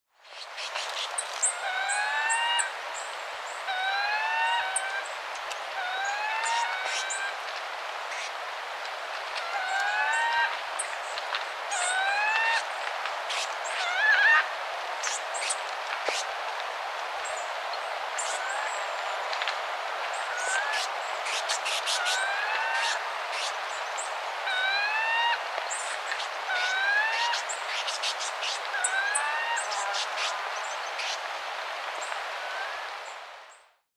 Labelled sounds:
Grey-breasted Mountain Toucan (Andigena hypoglauca)
- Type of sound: song
- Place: Apaya-Andamarca road, Junín, Peru
- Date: 2008-08-06 14:00
- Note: ID certainty 100%. (Archiv. tape 538 side A track 73 seq. A)